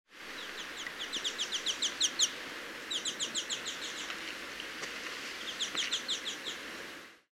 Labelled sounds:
Sri Lanka White-eye (Zosterops ceylonensis)
- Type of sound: call
- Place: Horton Plains, Sri Lanka
- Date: 2016-03-24 7:30